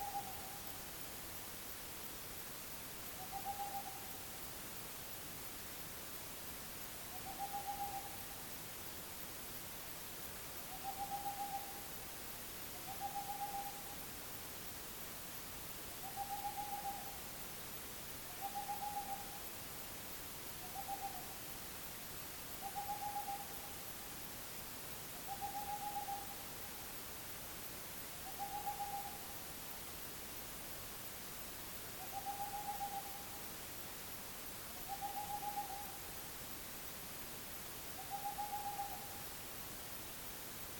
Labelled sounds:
Boreal Owl (Aegolius funereus)